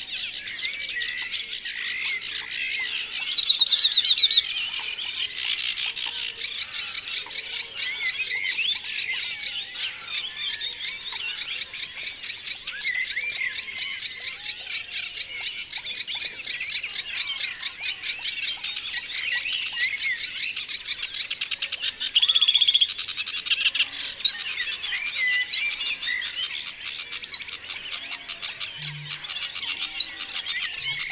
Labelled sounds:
Sedge Warbler (Acrocephalus schoenobaenus)